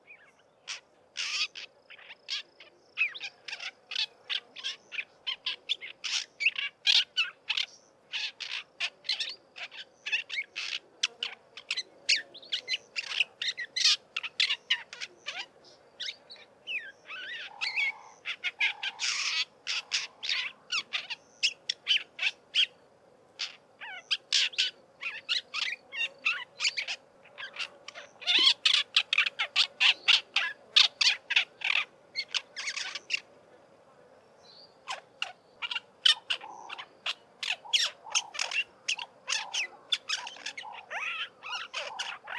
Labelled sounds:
Fork-tailed Drongo (Dicrurus adsimilis)
- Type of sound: song
- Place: Ndlambe Local Municipality (near Boesmansriviermond), Western District, Eastern Cape, South Africa
- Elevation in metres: 10
- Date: 2021-03-20 14:30